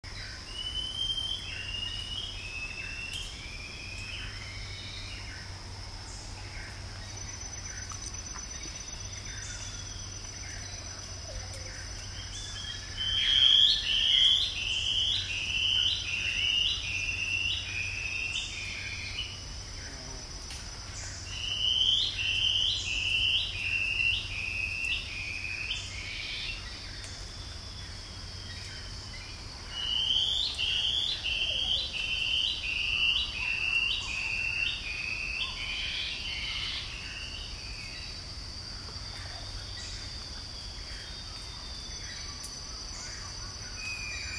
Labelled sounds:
White-throated Antbird (Oneillornis salvini)
- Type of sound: song
- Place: Centro de Investigación y Conservación de Río Los Amigos (CICRA), Peru
- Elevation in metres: 260
- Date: 2018-08-18 08:00